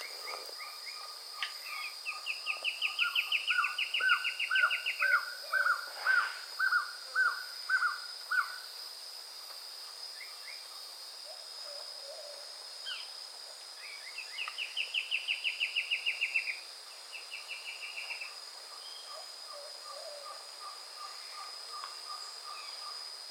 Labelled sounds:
Moustached Antwren (Myrmotherula ignota)
- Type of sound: song